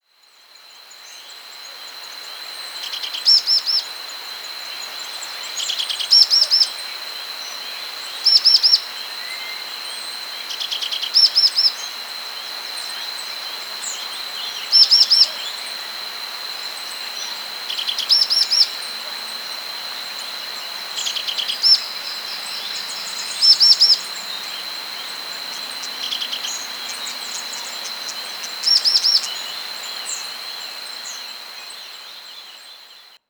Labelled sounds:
Orange-bellied Euphonia (Euphonia xanthogaster)
- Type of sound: song
- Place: Antioquia, Municipio de Yarumal, Vereda Corcovado, carretera entre el Alto de Ventanas y el Cedro, Finca Villa Nueva., Colombia
- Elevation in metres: 2100
- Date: 2013-05-24 06:15